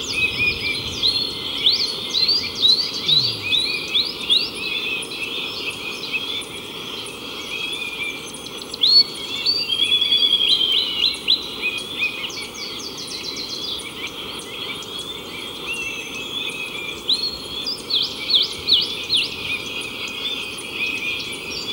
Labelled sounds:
White-rimmed Brushfinch (Atlapetes leucopis)
- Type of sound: song